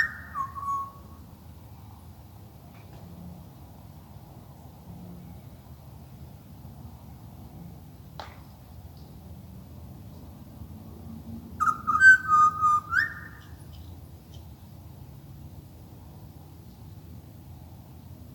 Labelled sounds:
Pied Butcherbird (Cracticus nigrogularis)
- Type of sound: dawn song